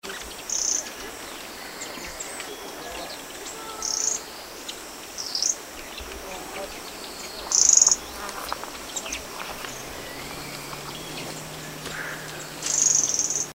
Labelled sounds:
Blue-fronted Redstart (Phoenicurus frontalis)
- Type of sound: call
- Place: Kori La, Mongar, Bhutan
- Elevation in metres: 2000
- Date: 2012-11-19 14:30